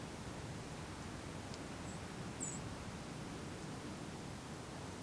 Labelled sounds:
White-throated Sparrow (Zonotrichia albicollis)
- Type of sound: call
- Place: 17th Street Avalon, Cape May County, New Jersey, United States
- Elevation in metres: 0
- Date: 2017-01-19 11:25